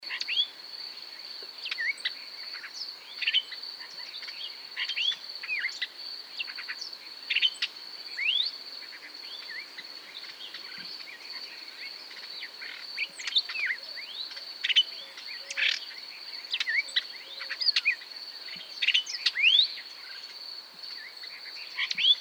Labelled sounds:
Hooded Oriole (Icterus cucullatus)
- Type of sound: dawn song
- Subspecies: nelsoni
- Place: Portal, Arizona, United States
- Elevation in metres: 1400
- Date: 2013-07-18 04:51